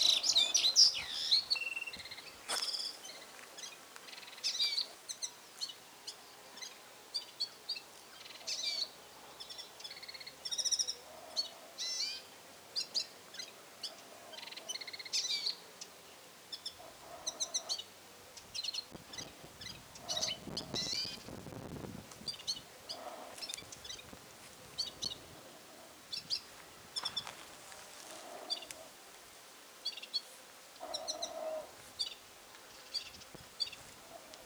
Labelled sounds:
Syrian Serin (Serinus syriacus)
- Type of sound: song